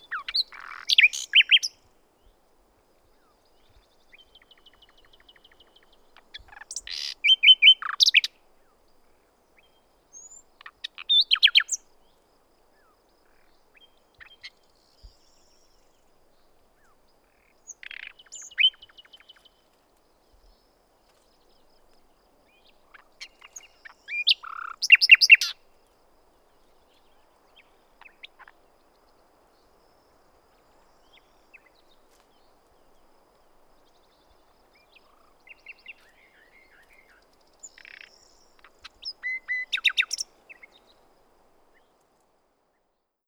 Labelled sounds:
Common Nightingale (Luscinia megarhynchos)
- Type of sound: song